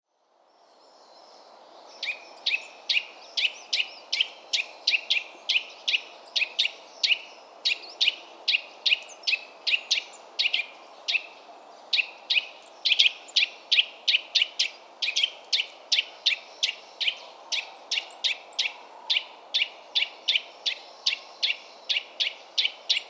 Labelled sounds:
Eurasian Nuthatch (Sitta europaea)
- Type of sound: alarm call, call
- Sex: male
- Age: adult
- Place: Sisalde, Ames, A Coruña, Galicia, Spain
- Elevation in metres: 30
- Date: 2023-01-28 11:00
- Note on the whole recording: Fast kwip calls series. HPF 400 Hz